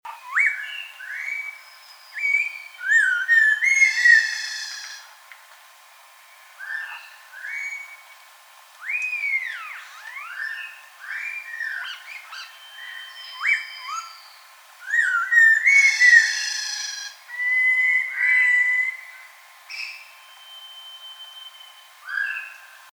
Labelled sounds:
Grey-sided Laughingthrush (Pterorhinus caerulatus)
- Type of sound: song
- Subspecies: livingstoni
- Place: Mishmi Hills, nr Tawarigaon (1), Arunachal Pradesh, India
- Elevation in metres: 900
- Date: 2013-04-05 17:15